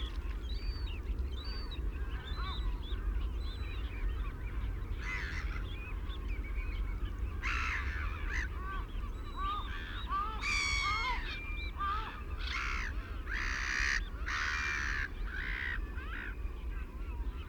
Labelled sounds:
Black-headed Gull (Chroicocephalus ridibundus)
- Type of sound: call